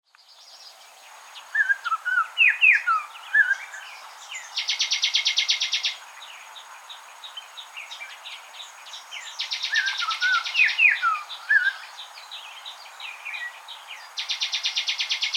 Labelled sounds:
Rwenzori Hill Babbler (Sylvia atriceps)
- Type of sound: song
- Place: Mgahinga National Park, Kisoro, Uganda
- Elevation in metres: 2400
- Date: 2015-02-24 06:10